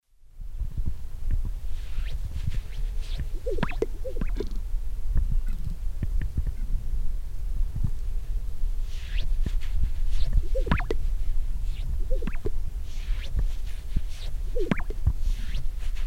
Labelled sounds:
Sage Grouse (Centrocercus urophasianus)
- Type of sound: lekking
- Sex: male
- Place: Parowan Gap, Iron County, Utah, United States
- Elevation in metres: 1700
- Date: 2021-03-22 07:38
- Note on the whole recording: 3 males at lek